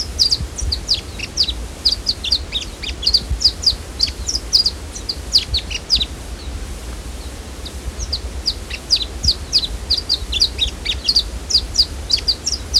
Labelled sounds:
Glossy Flowerpiercer (Diglossa lafresnayii)
- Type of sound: song